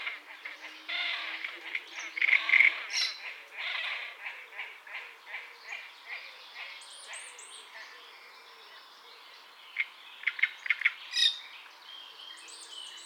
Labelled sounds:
Great Reed Warbler (Acrocephalus arundinaceus)